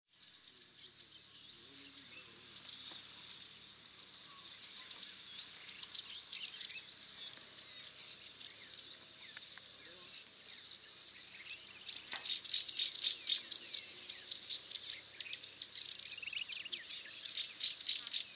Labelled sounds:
Grey-headed Silverbill (Spermestes griseicapilla)
- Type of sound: call
- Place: Kilimanjaro Golf and Wildlife Estate, Usa River, Arusha, Tanzania
- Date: 2019-10-28 10:30
- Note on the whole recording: Calls of a group